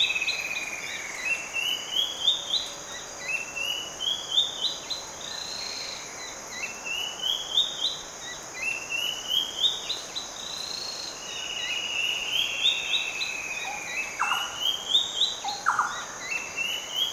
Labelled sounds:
Grey-throated Leaftosser (Sclerurus albigularis)
- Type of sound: song